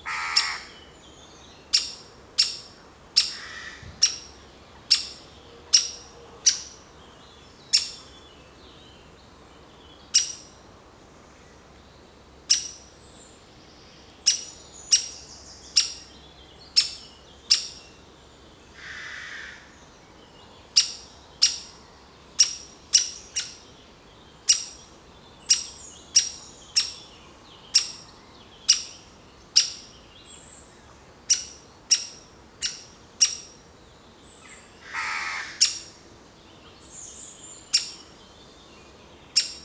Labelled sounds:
Great Spotted Woodpecker (Dendrocopos major)